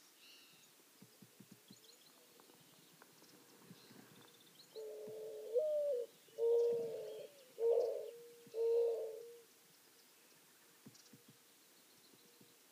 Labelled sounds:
Mourning Dove (Zenaida macroura)
- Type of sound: song